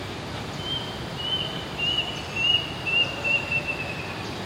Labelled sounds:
Plaintive Cuckoo (Cacomantis merulinus)
- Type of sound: song
- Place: Bogor Botanical Gardens, Bogor, West Java, Indonesia
- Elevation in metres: 280
- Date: 2015-03-18 08:00